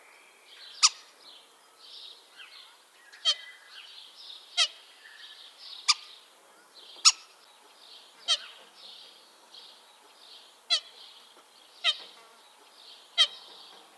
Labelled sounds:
Common Starling (Sturnus vulgaris)